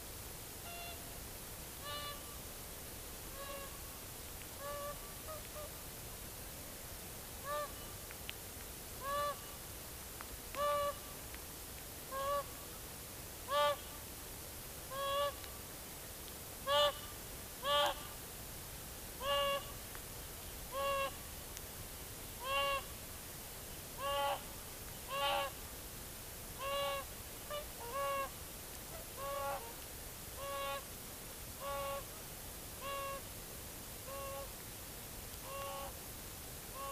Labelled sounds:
Whooper Swan (Cygnus cygnus)
- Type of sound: call, flight call, nocturnal flight call
- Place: Filey, North Yorkshire, England, United Kingdom
- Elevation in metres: 40
- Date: 2021-10-30 01:43